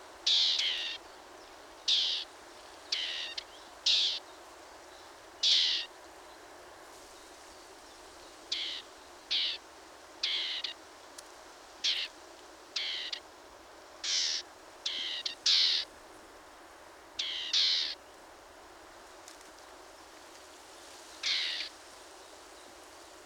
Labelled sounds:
Dartford Warbler (Curruca undata)
- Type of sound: call